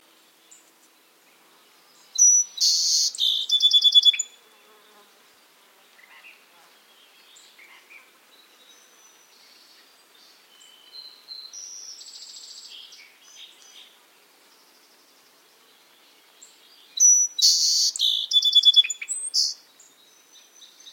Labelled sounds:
Song Sparrow (Melospiza melodia)
- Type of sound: song
- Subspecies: fallax
- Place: Bill Williams River NWR, Arizona, United States
- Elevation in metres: 150
- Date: 2013-03-22 08:20
- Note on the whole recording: Singing male in dense riparian vegetation, with others singing in the background. Not the same individual as XC134180 or XC134164